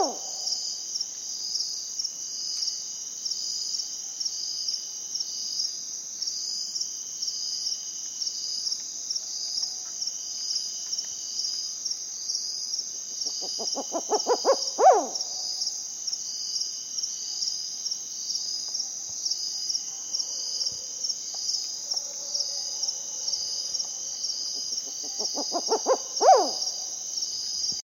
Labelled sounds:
Black-banded Owl (Strix huhula)
- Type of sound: song